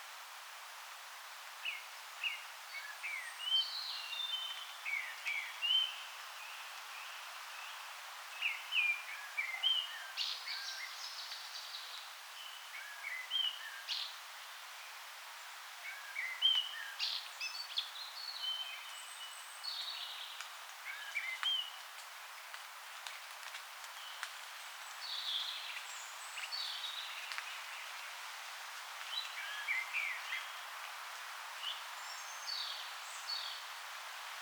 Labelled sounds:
Eurasian Blackcap (Sylvia atricapilla)
- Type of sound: song